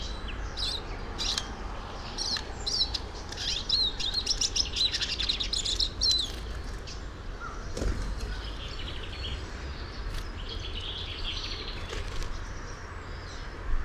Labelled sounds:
Eurasian Siskin (Spinus spinus)
- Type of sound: song
- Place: Ireland (near Cobh), Cork, County Cork, Ireland
- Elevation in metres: 30
- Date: 2021-02-07 9:00